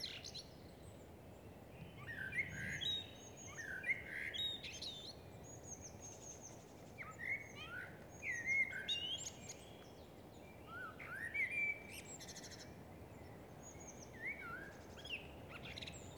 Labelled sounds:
Common Blackbird (Turdus merula)
- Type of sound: song